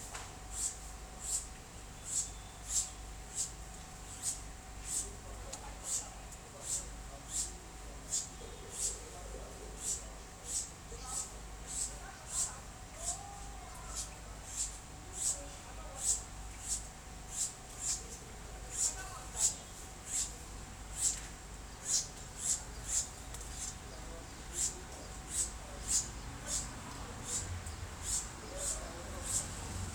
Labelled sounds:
Compact Weaver (Ploceus superciliosus)